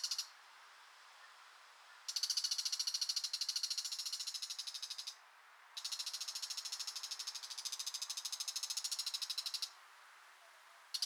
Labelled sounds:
Bull-headed Shrike (Lanius bucephalus)
- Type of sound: call